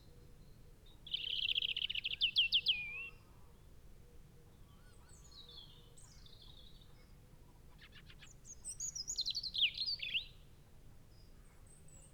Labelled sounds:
European Robin (Erithacus rubecula)
- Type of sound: song